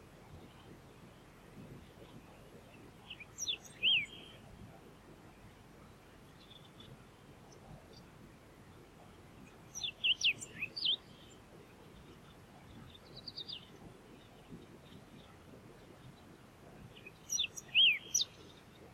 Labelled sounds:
Golden-billed Saltator (Saltator aurantiirostris)